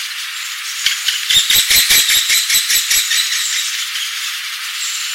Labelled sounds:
Hairy Woodpecker (Leuconotopicus villosus)
- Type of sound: call
- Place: Mount Ord, Maricopa County, Arizona, United States
- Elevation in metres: 1700
- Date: 2015-03-04 13:30
- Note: Amplification, low and high pass filters used in Audacity. Clip taken from longer American Bushtit recording (XC282849). Likely same individual as XC282853